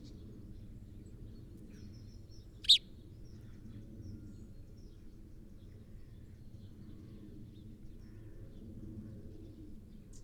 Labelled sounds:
Eurasian Tree Sparrow (Passer montanus)
- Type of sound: call
- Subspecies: montanus
- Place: Ryedale District, North Yorkshire, England, United Kingdom
- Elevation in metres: 80
- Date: 2018-12-02 07:47